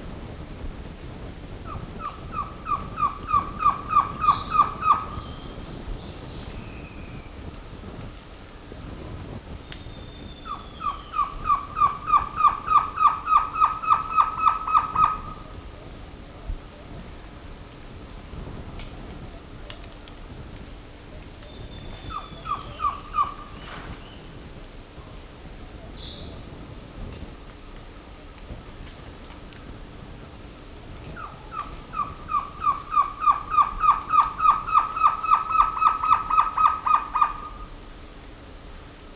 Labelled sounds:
Green-backed Trogon (Trogon viridis)
- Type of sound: call